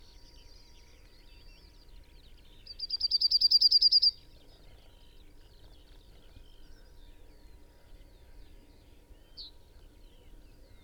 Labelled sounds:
Yellowhammer (Emberiza citrinella)
- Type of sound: call, song
- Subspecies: citrinella
- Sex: male
- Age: adult
- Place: Ryedale District, (near Helperthorpe), North Yorkshire, England, United Kingdom
- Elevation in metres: 80
- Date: 2019-06-15 07:32
- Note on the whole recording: Yellowhammer song ... call ... not filtered ... parabolic ... background noise